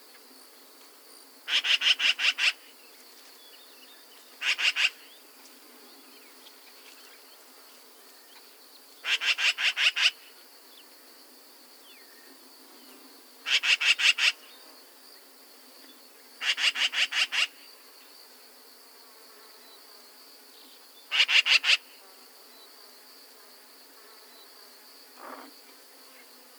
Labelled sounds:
Yellow-billed Magpie (Pica nuttalli)
- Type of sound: call